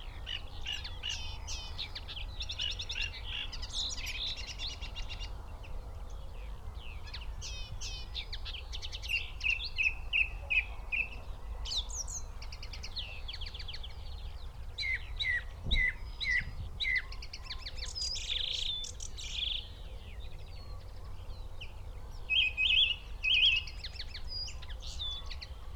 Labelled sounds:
Song Thrush (Turdus philomelos)
- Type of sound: song